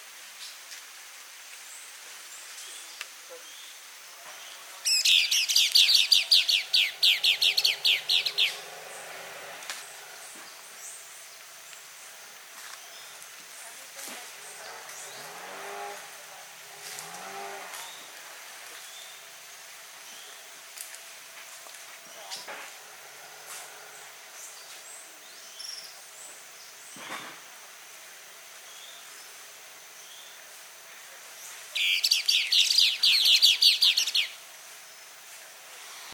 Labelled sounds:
Three-striped Flycatcher (Conopias trivirgatus)
- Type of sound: song